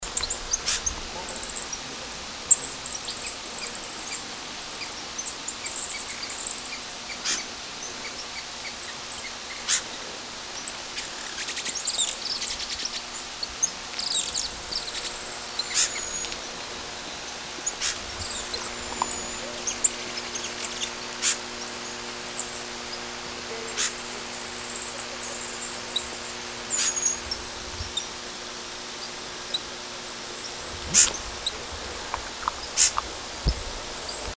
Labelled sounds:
Sooty-capped Bush Tanager (Chlorospingus pileatus)
- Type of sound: call
- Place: Cerro de la Muerte, Talamanca Range, Costa Rica
- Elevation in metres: 3000
- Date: 2012-07-01